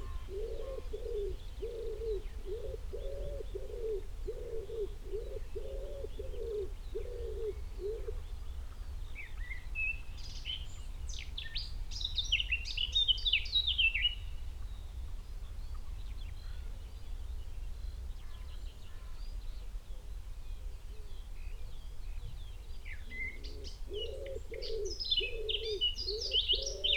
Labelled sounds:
Eurasian Blackcap (Sylvia atricapilla)
- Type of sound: song